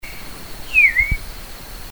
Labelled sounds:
Green-backed Robin (Pachycephalopsis hattamensis)
- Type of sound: call
- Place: Syoubri, Arfak Mountains, Papua, Indonesia
- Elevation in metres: 1500
- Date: 2008-08-17